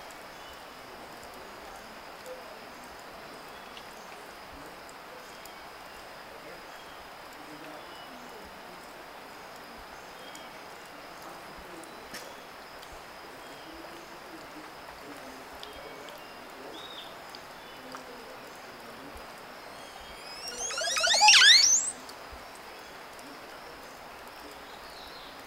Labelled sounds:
Montezuma Oropendola (Psarocolius montezuma)
- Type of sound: song